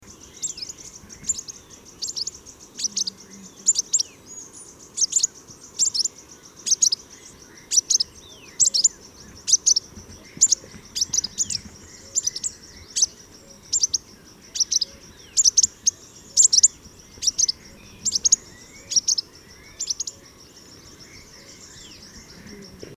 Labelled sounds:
Green-tailed Sunbird (Aethopyga nipalensis)
- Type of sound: song
- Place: Lama Camp, near Eaglenest WLS, Arunachal Pradesh, India
- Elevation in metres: 2400
- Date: 2019-04-22 05:00